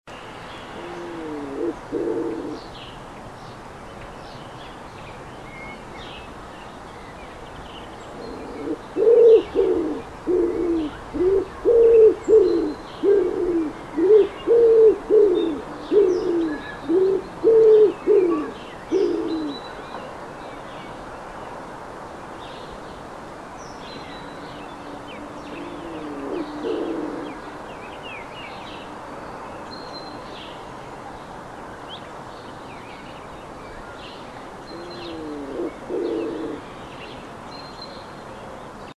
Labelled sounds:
Common Wood Pigeon (Columba palumbus)
- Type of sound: song
- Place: D, NW, LEV, Opladen. Imbacher Weg, Garten und Gartenbrachen, Germany
- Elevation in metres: 80
- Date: 2020-03-15 17:32